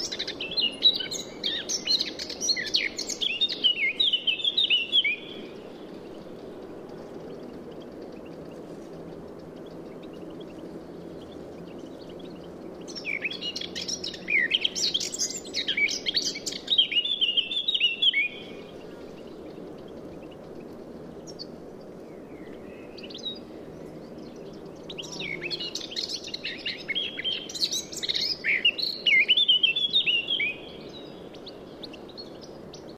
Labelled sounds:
Eurasian Blackcap (Sylvia atricapilla)
- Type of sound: song